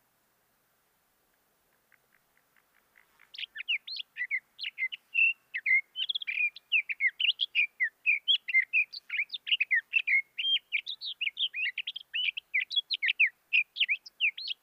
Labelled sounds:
Sage Thrasher (Oreoscoptes montanus)
- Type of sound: song